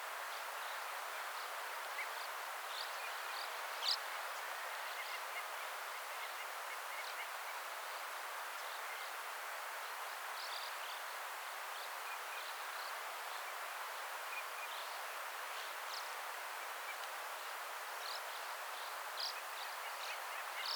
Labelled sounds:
Chilean Swallow (Tachycineta leucopyga)
- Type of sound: call